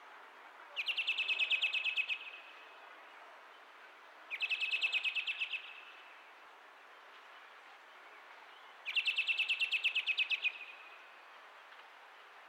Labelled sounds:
American Robin (Turdus migratorius)
- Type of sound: alarm call
- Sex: male
- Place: Steven's Institute Cliffs, Hoboken, Hudson County, New Jersey, United States
- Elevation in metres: 20
- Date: 2017-06-02 07:00